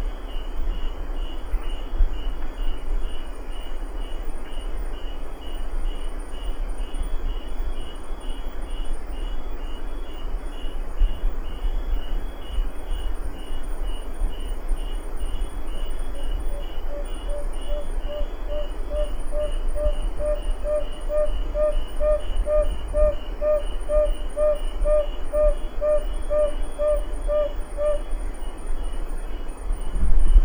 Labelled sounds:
Tawny-bellied Screech Owl (Megascops watsonii)
- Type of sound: song